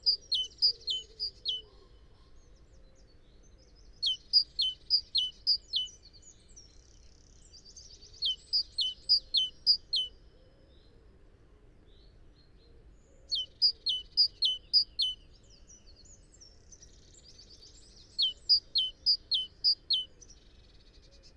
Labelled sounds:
Great Tit (Parus major)
- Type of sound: song
- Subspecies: newtoni
- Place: Ryedale District (near Helperthorpe), North Yorkshire, England, United Kingdom
- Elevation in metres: 80
- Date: 2018-03-22 04:48